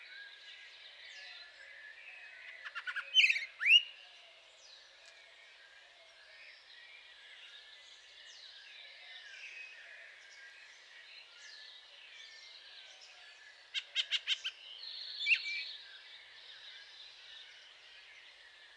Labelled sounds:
Curve-billed Thrasher (Toxostoma curvirostre)
- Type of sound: song
- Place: MEX, Oax, oaxaca Jardin Botanico, Mexico
- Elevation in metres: 1600
- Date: 2021-05-30 07:00